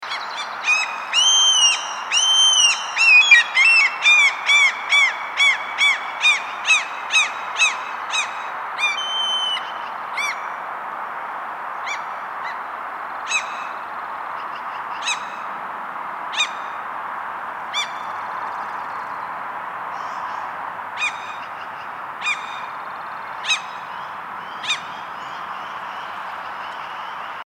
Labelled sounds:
Short-billed Gull (Larus brachyrhynchus)
- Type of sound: call
- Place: Westchester Lagoon, Anchorage, Anchorage, Alaska, United States
- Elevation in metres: 0
- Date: 2015-06-11 06:07